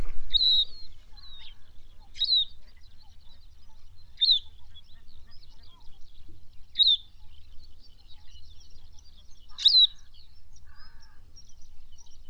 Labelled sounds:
Asian Short-toed Lark (Alaudala cheleensis)
- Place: Högönö-Taranaiin-Hüree, Rashaant, Bulgan, Mongolia
- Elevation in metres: 1300
- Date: 2023-06-02 05:40